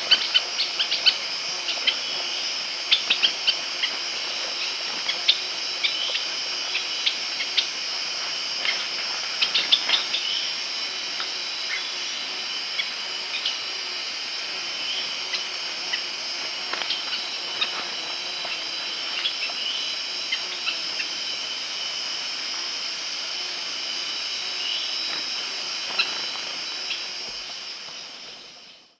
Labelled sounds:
Chestnut-crested Yuhina (Staphida everetti)
- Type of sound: call